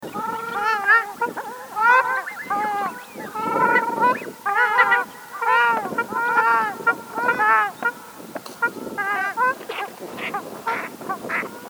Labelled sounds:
Ruddy Shelduck (Tadorna ferruginea)
- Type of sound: call
- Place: Sanetti Plateau, Bale Mnts, Oromia, Ethiopia
- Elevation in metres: 3900
- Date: 2015-12-15